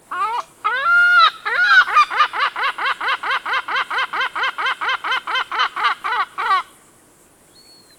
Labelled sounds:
Lesser Black-backed Gull (Larus fuscus)
- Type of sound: call
- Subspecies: fuscus
- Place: Pitkäjärvi, Jyväskylä, Central Finland, Finland
- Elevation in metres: 80
- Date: 2012-06-12 07:00